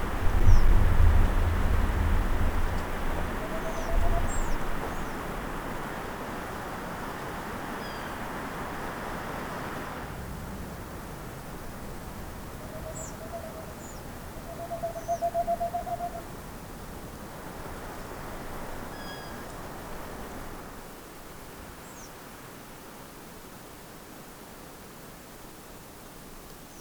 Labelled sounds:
Boreal Owl (Aegolius funereus)